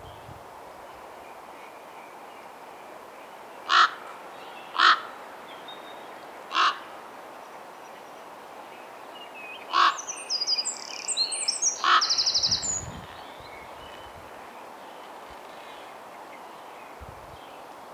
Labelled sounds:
Northern Raven (Corvus corax)